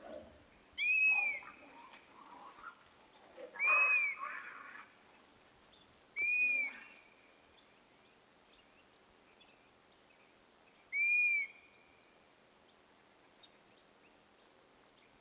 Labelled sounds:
Dusky-capped Flycatcher (Myiarchus tuberculifer)
- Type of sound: call